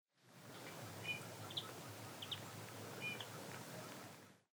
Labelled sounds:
Eurasian Bullfinch (Pyrrhula pyrrhula)
- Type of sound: call
- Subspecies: pyrrhula
- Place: Björn, Uppland, Sweden
- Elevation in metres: 0
- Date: 2011-10-25
- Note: Different bird than XC89521 and XC89522. Some 150, mostly trumpeting, Bullfinches present on this tiny island this day